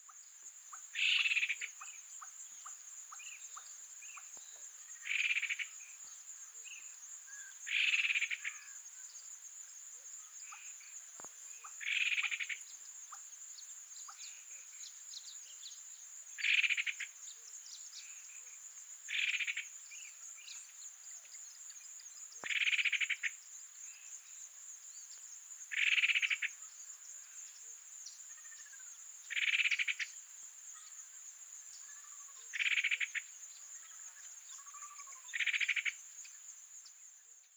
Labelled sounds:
Black-crowned Tchagra (Tchagra senegalus)
- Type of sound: call
- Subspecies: senegalus
- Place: Simal, Fatick, Senegal
- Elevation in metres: 10
- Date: 2016-12-31 18:00